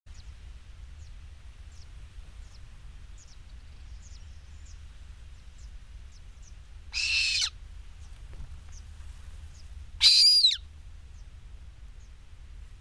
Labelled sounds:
Montagu's Harrier (Circus pygargus)
- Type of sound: call
- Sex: female
- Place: Sierra Norte de Sevilla (near Gerena), Sevilla, Andalucía, Spain
- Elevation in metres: 60
- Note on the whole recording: cortejo de una pareja de la especie en un cultivo de cereal. Día con mucho viento